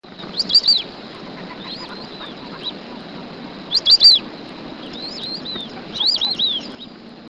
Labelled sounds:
White-faced Whistling Duck (Dendrocygna viduata)
- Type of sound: flight call
- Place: Parque Municipal Nove de Julho, São Paulo, SP, Brazil
- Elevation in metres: 760
- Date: 2008-11-07 10:00